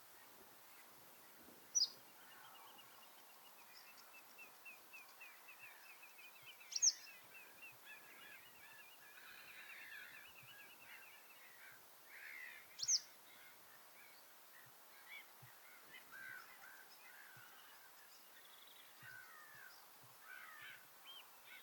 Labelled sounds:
Western Yellow Wagtail (Motacilla flava)
- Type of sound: call
- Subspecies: flava
- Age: adult
- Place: Orreosen, Klepp, Rogaland, Norway
- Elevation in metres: 0
- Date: 2021-06-07 18:00